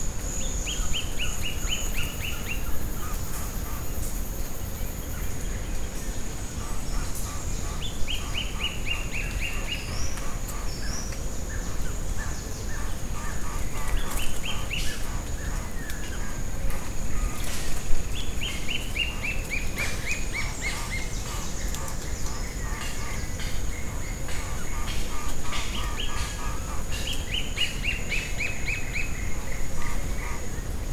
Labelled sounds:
White-flanked Antwren (Myrmotherula axillaris)
- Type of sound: song
- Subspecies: melaena
- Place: San Martín, Meta, Colombia
- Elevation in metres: 170
- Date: 2018-11-21 09:34